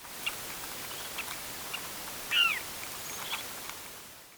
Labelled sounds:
Somali Courser (Cursorius somalensis)
- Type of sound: flight call
- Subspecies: somalensis
- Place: Qori Jabley area, Woqooyi Galbeed, Somaliland, Somalia
- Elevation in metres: 1100
- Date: 2014-04-04 12:00
- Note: Two birds flying over; coordinates approximate